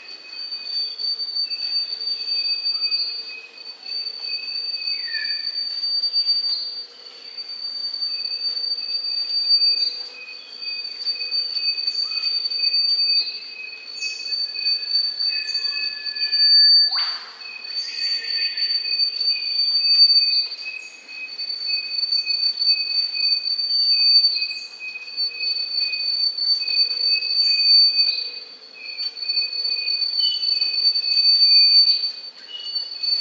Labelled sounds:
Fernwren (Oreoscopus gutturalis)
- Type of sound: song